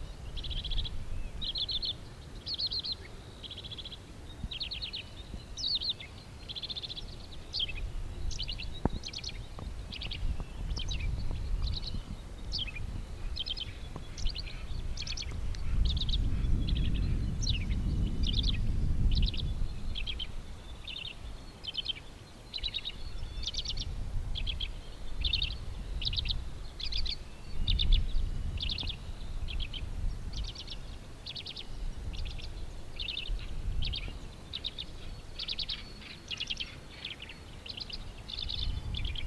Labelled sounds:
Melodious Lark (Mirafra cheniana)